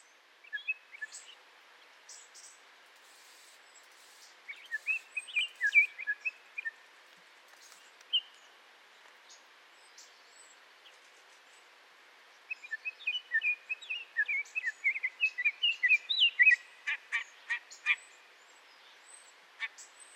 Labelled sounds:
Scott's Oriole (Icterus parisorum)
- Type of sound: subsong